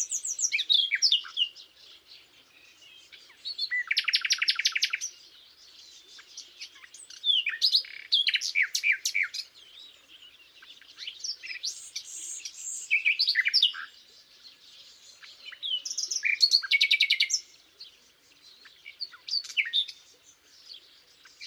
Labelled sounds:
Common Nightingale (Luscinia megarhynchos)
- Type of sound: song